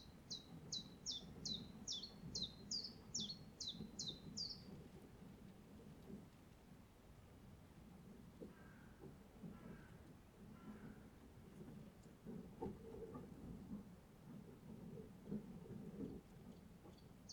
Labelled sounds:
Common Chiffchaff (Phylloscopus collybita)